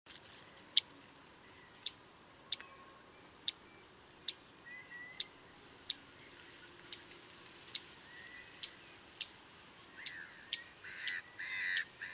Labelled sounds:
Bearded Reedling (Panurus biarmicus)
- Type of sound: call
- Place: Uitkerkse polders, Blankenberge, West-Vlaanderen, Belgium
- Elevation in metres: 0
- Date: 2015-03-17